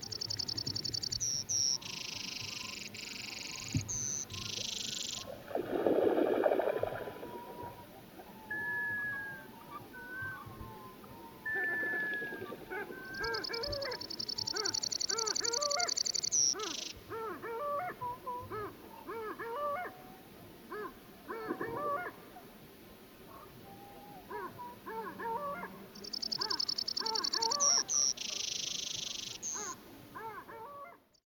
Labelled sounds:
Pechora Pipit (Anthus gustavi)
- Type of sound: song